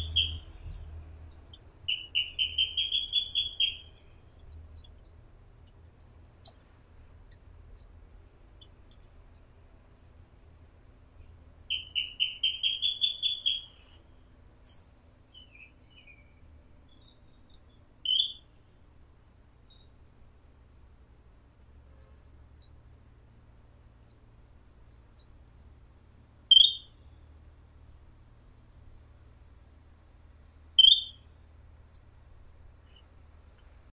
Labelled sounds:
Scale-crested Pygmy Tyrant (Lophotriccus pileatus)